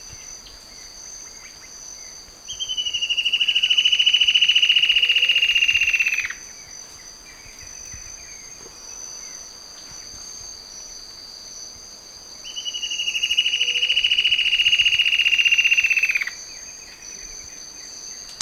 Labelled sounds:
White-browed Antbird (Myrmoborus leucophrys)
- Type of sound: song
- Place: Karanambu Ranch, Guyana
- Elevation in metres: 90
- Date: 2012-10-28 06:30